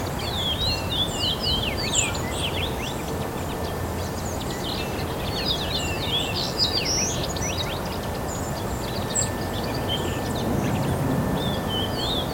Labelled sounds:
Red Fox Sparrow (Passerella iliaca)
- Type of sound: call
- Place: Hawk Rise Sanctuary (near Linden), Union County, New Jersey, United States
- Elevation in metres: 0
- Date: 2020-03-07 07:30
- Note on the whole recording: Hard wood forest